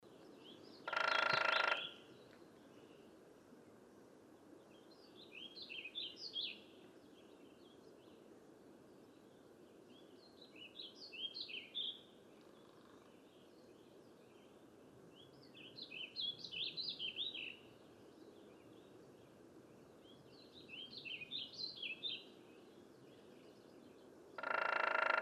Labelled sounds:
Hairy Woodpecker (Leuconotopicus villosus)
- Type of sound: drumming
- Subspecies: leucothorectis
- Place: Snake Creek, Great Basin N.P., Nevada, United States
- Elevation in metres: 2000
- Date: 2018-06-09 05:20